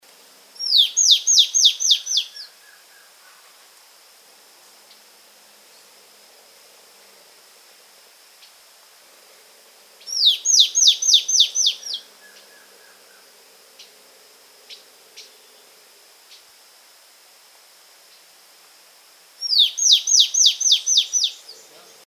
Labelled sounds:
Russet Antshrike (Thamnistes anabatinus)
- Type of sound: song
- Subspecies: intermedius
- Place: Buenaventura Reserve, El Oro, Ecuador
- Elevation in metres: 950
- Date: 2002-07-24 09:30